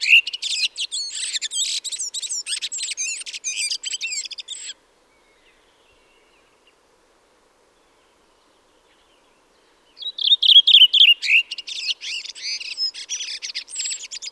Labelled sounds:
Redwing (Turdus iliacus)